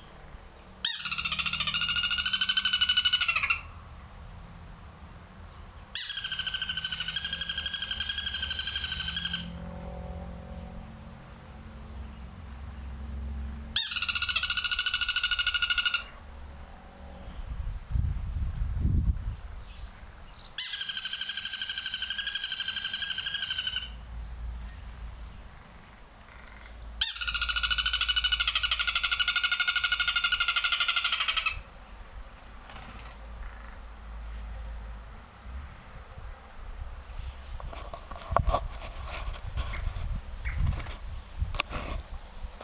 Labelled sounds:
Crested Barbet (Trachyphonus vaillantii)
- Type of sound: alarm call
- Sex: male
- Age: adult
- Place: Fleurdal, Bloemfontein, Free State, South Africa
- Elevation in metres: 1400
- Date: 2020-04-08 15:00
- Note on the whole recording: 2 males calling, alarm calls